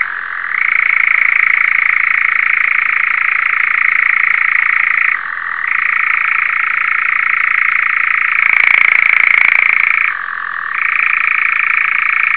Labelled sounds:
European Nightjar (Caprimulgus europaeus)
- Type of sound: song